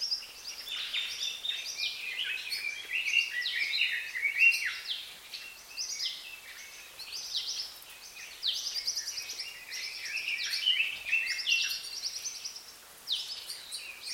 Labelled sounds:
Hawaii Creeper (Loxops mana)